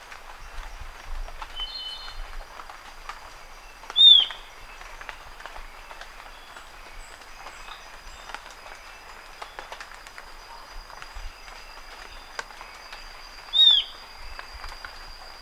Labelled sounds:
Ochre-breasted Antpitta (Grallaricula flavirostris)
- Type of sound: song